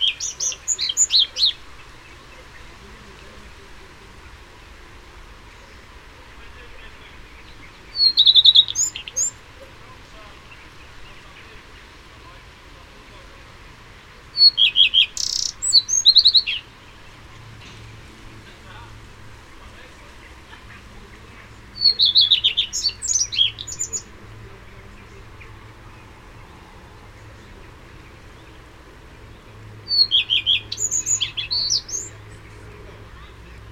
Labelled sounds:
Common Redstart (Phoenicurus phoenicurus)
- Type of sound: song